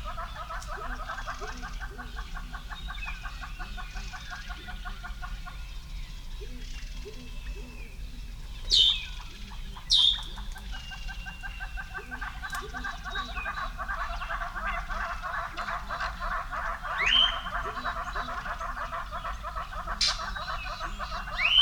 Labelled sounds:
Southern Red-billed Hornbill (Tockus rufirostris)